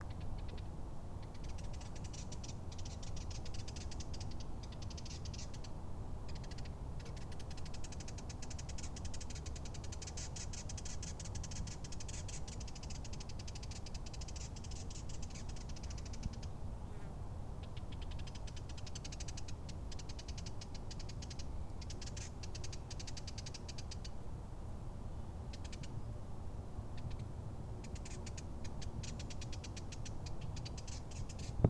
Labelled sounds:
Sardinian Warbler (Curruca melanocephala)
- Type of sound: call
- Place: Mata da Machada, Portugal
- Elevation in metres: 10
- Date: 2022-06-14 19:05